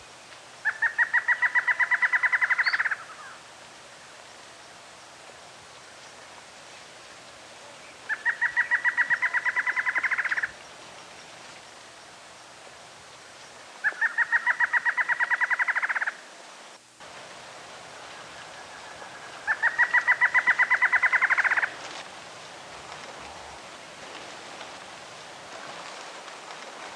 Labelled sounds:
Planalto Slaty Antshrike (Thamnophilus pelzelni)
- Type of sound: song